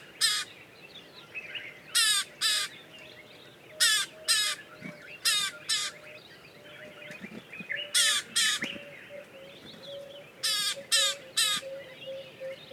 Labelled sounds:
Rattling Cisticola (Cisticola chiniana)
- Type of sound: call